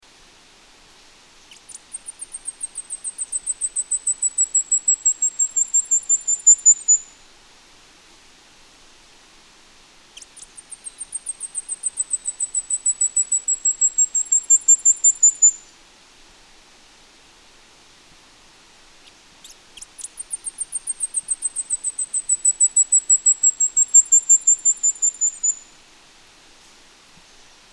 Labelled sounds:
Indigo Flowerpiercer (Diglossa indigotica)
- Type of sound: song
- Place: Colombia RNA Las Tangaras, Choco, Colombia
- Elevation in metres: 1800
- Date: 2011-06-24 08:20